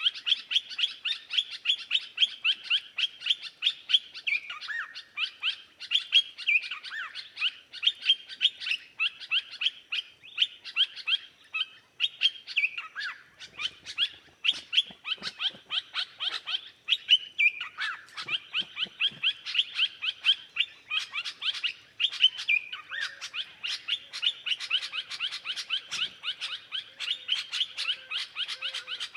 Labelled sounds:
Dark-capped Bulbul (Pycnonotus tricolor)
- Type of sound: call